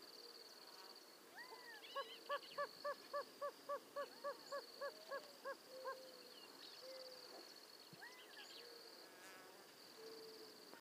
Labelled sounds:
Greater Roadrunner (Geococcyx californianus)
- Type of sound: song